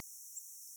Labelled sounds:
Ovenbird (Seiurus aurocapilla)
- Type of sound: flight call
- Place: Concord, Middlesex, Massachusetts, United States
- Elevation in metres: 50
- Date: 2014-09-22 20:55